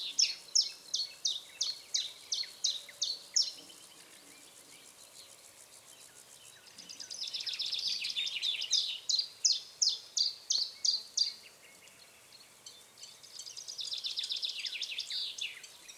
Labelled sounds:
Common Chiffchaff (Phylloscopus collybita)
- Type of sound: song